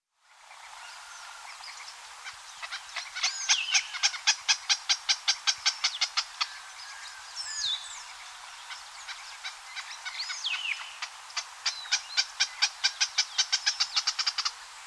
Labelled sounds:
Rufous-necked Foliage-gleaner (Syndactyla ruficollis)
- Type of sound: song
- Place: Abra Porculla, Piura, Peru
- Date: 2007-12-26 07:00
- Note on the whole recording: ID certainty 100%. (Archiv. tape 522 side A track 11 seq. A)